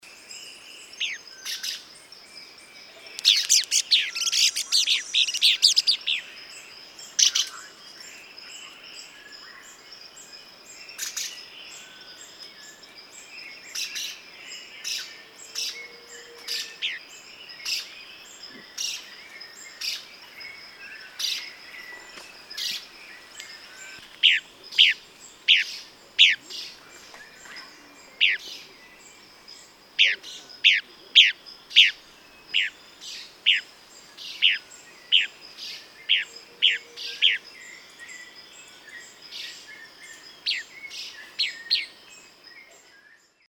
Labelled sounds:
Three-striped Flycatcher (Conopias trivirgatus)
- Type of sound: call, song
- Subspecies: trivirgatus
- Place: Parque do Zizo, Sao Paulo state, Brazil
- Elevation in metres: 650
- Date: 2006-11-08 17:40
- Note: Edge of humid forest. At least two birds. After playback